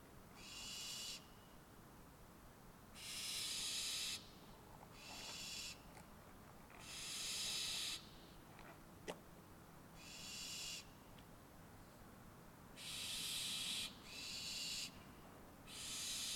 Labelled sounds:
Western Barn Owl (Tyto alba)